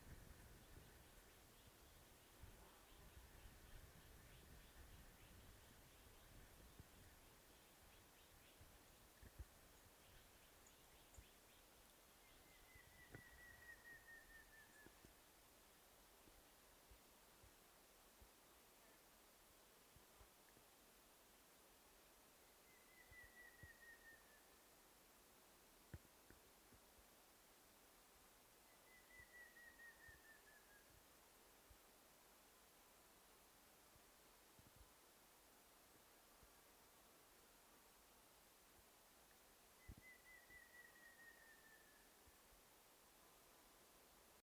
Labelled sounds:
Montezuma Quail (Cyrtonyx montezumae)
- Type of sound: call
- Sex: female
- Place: Madera Canyon, Carrie Nation Trail 1.5 miles above parking area, United States
- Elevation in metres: 1800
- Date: 2013-11-08 09:44
- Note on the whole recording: Calls from a female, quite distant. Recording not modified